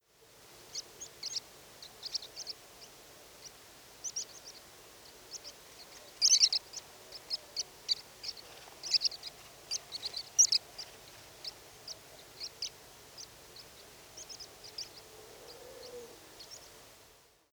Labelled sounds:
Meadow Pipit (Anthus pratensis)
- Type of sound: flight call
- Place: Trizac, Cantal, Auvergne-Rhône-Alpes, France
- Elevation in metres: 1300
- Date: 2020-09-05 07:25
- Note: Local birds. High-pass filtered (1000Hz, 6dB)